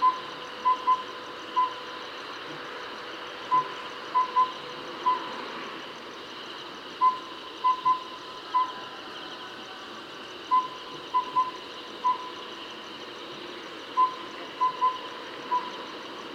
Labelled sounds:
Collared Owlet (Taenioptynx brodiei)
- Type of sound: song